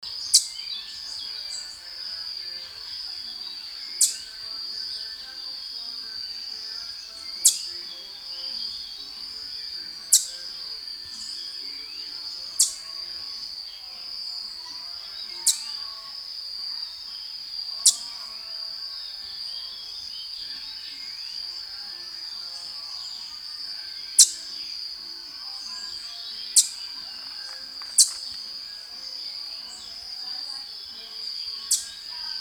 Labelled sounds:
Swallow Tanager (Tersina viridis)
- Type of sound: call
- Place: El Campano, above Minca, Santa Marta Mountains, Colombia
- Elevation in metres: 1300
- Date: 2019-06-01 07:07